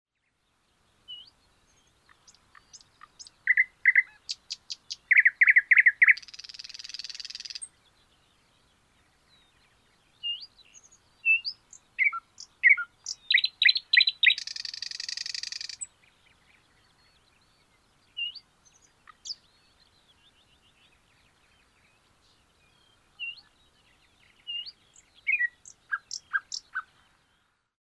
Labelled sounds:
Thrush Nightingale (Luscinia luscinia)
- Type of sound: song
- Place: Ottenby, Öland, Sweden
- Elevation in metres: 50
- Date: 2012-05-20 07:00